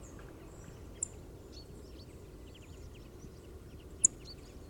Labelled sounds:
Song Thrush (Turdus philomelos)
- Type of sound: flight call
- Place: Carolles, Manche, Normandie, France
- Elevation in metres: 60
- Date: 2021-10-08 08:30